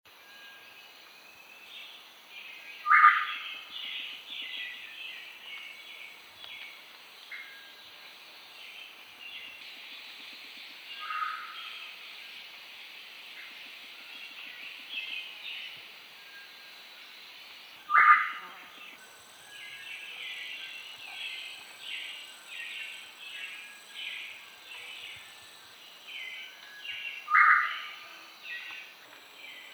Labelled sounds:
Black-capped Tinamou (Crypturellus atrocapillus)
- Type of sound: song
- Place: Rio Chandless, Parque Estadual Chandless, Manoel Urbano, Acre, Brazil
- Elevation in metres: 190
- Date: 2008-02-15 15:15
- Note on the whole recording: DCB 600-7